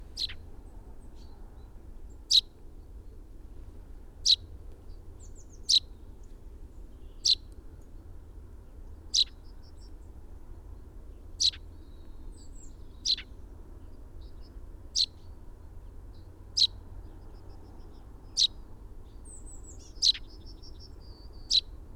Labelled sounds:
Eurasian Tree Sparrow (Passer montanus)
- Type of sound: call
- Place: Ryedale District (near West Lutton), North Yorkshire, England, United Kingdom
- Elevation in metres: 100
- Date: 2015-02-17 07:28
- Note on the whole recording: Tree sparrow call ... not filtered ... parabolic ... traffic noise